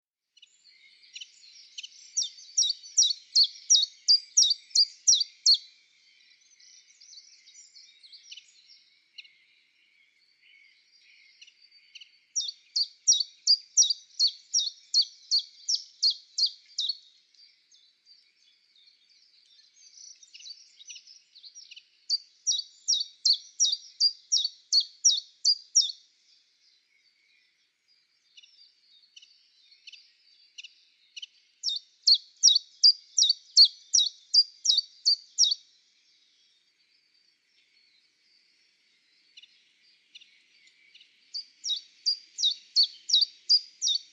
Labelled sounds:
Common Chiffchaff (Phylloscopus collybita)
- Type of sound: song
- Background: Heggemus)
- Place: Lauwersmeer, Groningen, Netherlands
- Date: 2007-04-01 07:05